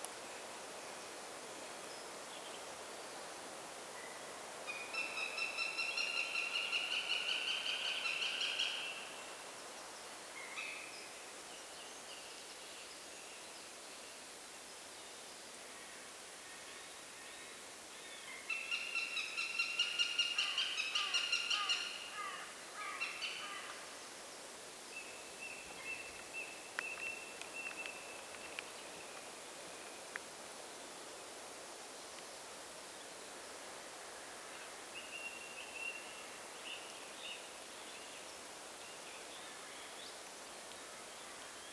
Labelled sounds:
Northern Goshawk (Accipiter gentilis)
- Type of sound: song